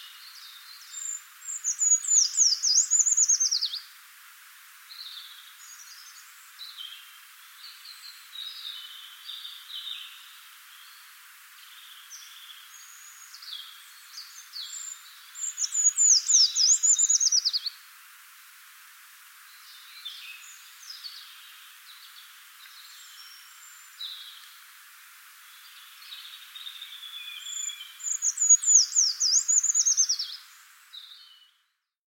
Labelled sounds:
Eurasian Treecreeper (Certhia familiaris)
- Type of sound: song